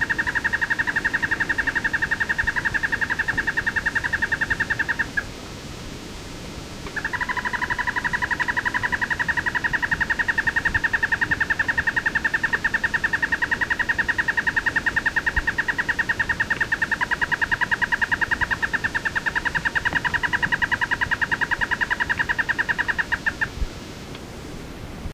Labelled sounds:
Ash-colored Tapaculo (Myornis senilis)
- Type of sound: low trill